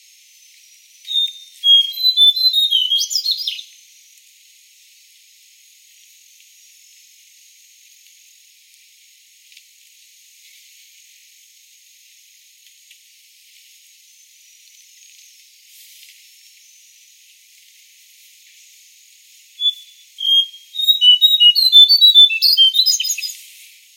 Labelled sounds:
Lesser Shortwing (Brachypteryx leucophris)
- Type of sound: song
- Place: Bukit Fraser, Raub, Pahang, Malaysia
- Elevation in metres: 1300
- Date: 2022-12-10 11:30